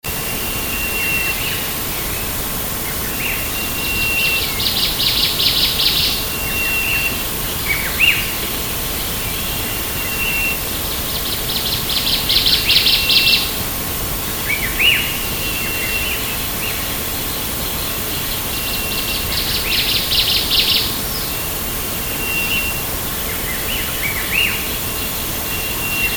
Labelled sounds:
Winifred's Warbler (Scepomycter winifredae)
- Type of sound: duet, song
- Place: Kimhandu Hill, Sinzine camp, Uluguru South F.R, Morogoro Region, Tanzania
- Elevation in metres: 1710
- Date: 1993-11-05 06:03